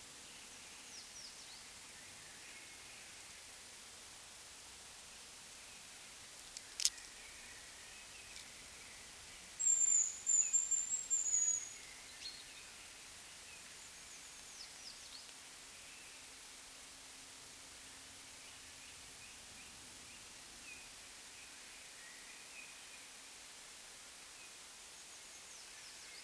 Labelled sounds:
Hazel Grouse (Tetrastes bonasia)
- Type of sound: song